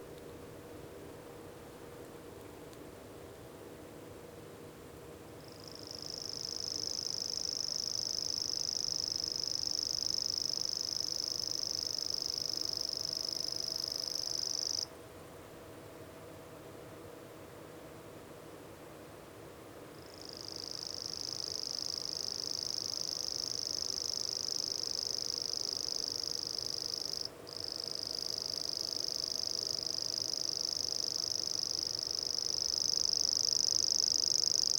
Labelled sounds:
Common Grasshopper Warbler (Locustella naevia)
- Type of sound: song